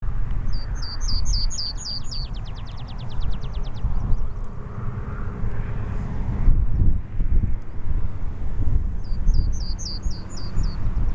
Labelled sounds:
Pine Bunting (Emberiza leucocephalos)
- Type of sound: song
- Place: Noyabrsk, Gorod Noyabr'sk, Yamalo-Nenetskiy, Russian Federation
- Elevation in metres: 110
- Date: 2018-06-11 04:30